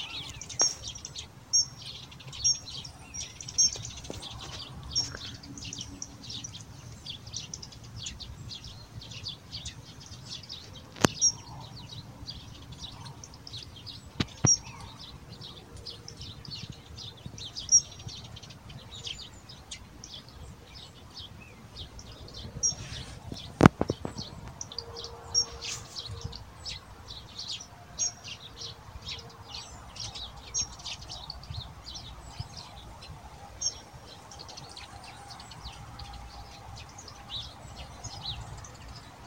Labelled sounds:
Dunnock (Prunella modularis)